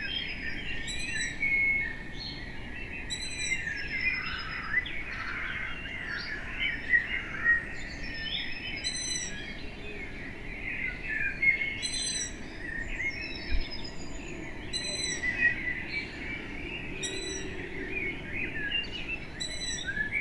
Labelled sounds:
Long-eared Owl (Asio otus)